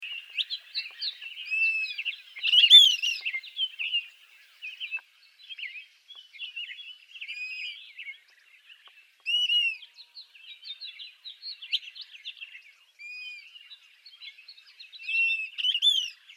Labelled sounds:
Dusky-capped Flycatcher (Myiarchus tuberculifer)
- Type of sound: dawn song
- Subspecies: olivascens
- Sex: male
- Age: adult
- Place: Las Cienegas National Conservation Area (Empire Gulch), Pima County, Arizona, United States
- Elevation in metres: 1400
- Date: 2020-05-14 04:51
- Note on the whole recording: from inside a 4 m mesquite, not seen; audible wingbeats seemed to be the flycatcher and perhaps a second bird moving around inside the mesquite after the end of the singing, after 5:35; this mesquite is about 20 m outside the edge of the gulch where the main riparian vegetation is